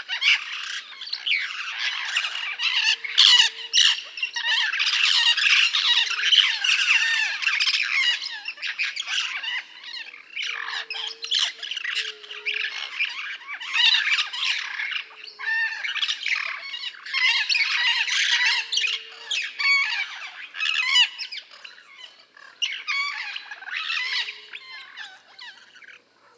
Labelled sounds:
White-fronted Amazon (Amazona albifrons)
- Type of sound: call